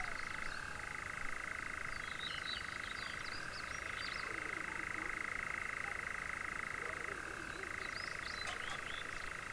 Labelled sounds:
European Nightjar (Caprimulgus europaeus)
- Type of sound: song
- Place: Massa d'Albe, Province of L'Aquila, Abruzzo, Italy
- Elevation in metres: 1100
- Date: 2023-06-02 04:30